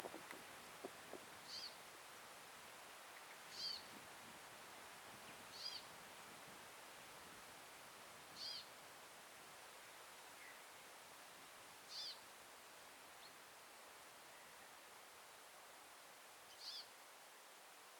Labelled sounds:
Brambling (Fringilla montifringilla)
- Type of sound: call
- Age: adult
- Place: Noyelles-sur-Mer, Somme, Hauts-de-France, France
- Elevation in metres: 10
- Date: 2020-10-31 14:46